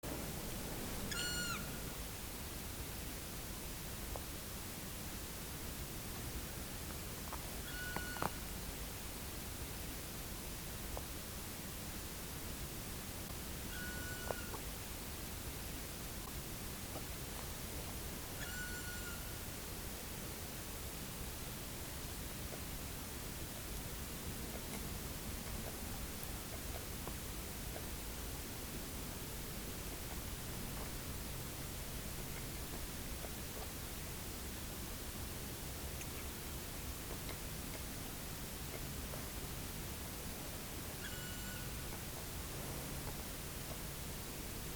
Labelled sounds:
Black Woodpecker (Dryocopus martius)
- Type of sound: call
- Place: Kiknursky District, Kirovskaya oblast, Russian Federation
- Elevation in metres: 140
- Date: 2014-02-23 08:30